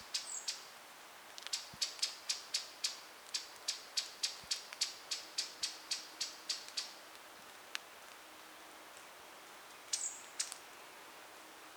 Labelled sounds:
Pale Thrush (Turdus pallidus)